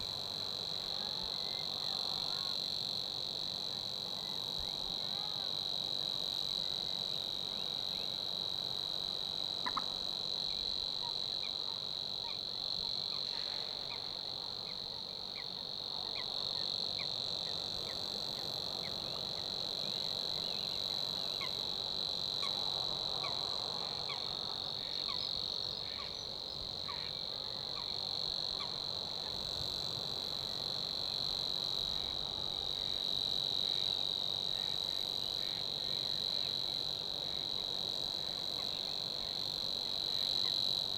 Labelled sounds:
Savi's Warbler (Locustella luscinioides)
- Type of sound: song